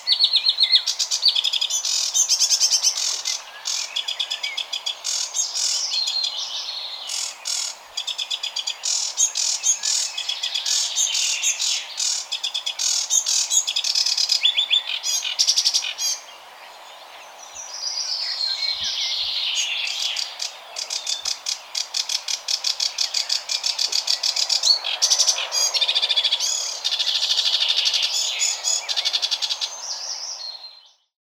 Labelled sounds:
Sedge Warbler (Acrocephalus schoenobaenus)
- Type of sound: song